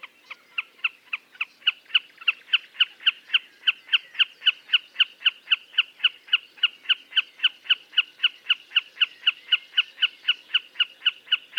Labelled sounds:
Common Snipe (Gallinago gallinago)
- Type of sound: song